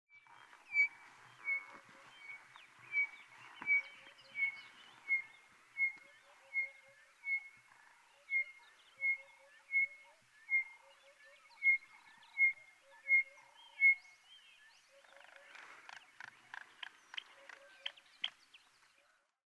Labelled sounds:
Pririt Batis (Batis pririt)
- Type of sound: song
- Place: Namibgrens guest farm, Namibia
- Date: 2016-11-06 6:30